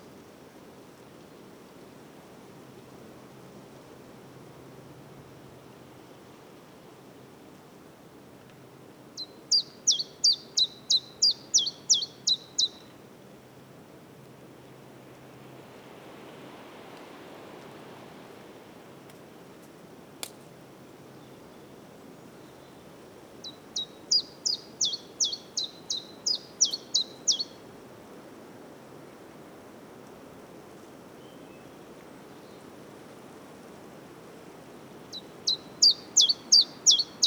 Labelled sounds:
Common Chiffchaff (Phylloscopus collybita)
- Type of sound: song